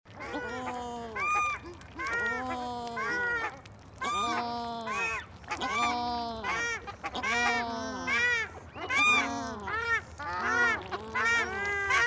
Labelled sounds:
Paradise Shelduck (Tadorna variegata)
- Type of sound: call
- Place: Travis Wetland Nature Sanctuary, Christchurch, South Island, New Zealand
- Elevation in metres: 10
- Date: 2010-03-09 12:30
- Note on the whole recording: Calls from several pairs defending territories against one another